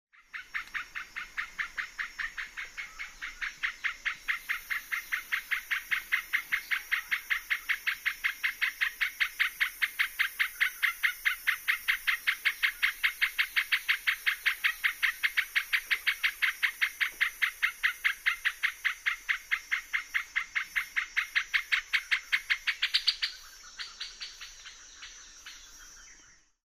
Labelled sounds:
Red-tailed Bristlebill (Bleda syndactylus)
- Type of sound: call
- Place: Kibale National Park, Western Region, Uganda
- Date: 2022-06-20 10:00